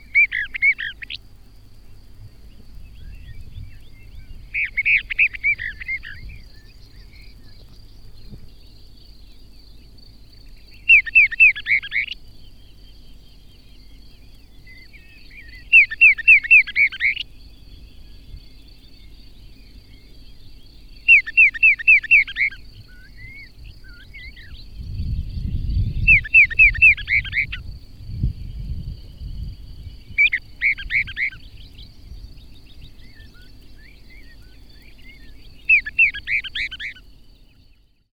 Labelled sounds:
Western Orphean Warbler (Curruca hortensis)
- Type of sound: song